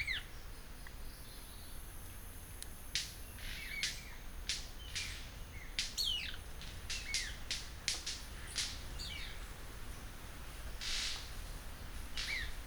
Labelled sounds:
Golden-collared Manakin (Manacus vitellinus)